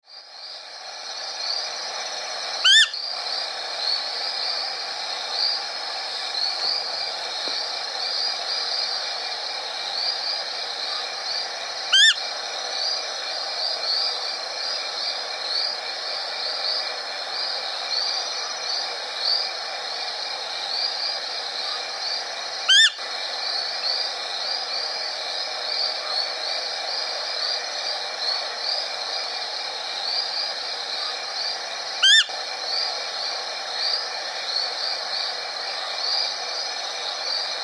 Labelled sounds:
Stygian Owl (Asio stygius)
- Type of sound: call
- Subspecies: stygius
- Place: Intervales State Park, São Paulo, Brazil
- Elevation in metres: 850
- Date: 2013-11-19 20:30